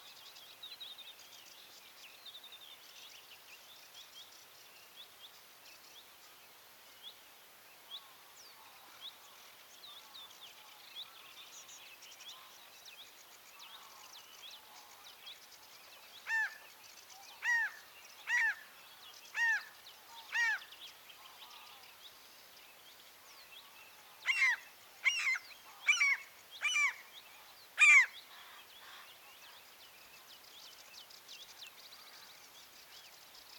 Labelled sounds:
Common Gull (Larus canus)
- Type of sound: alarm call